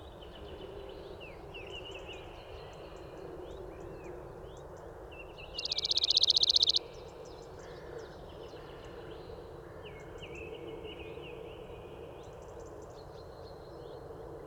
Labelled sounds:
Cirl Bunting (Emberiza cirlus)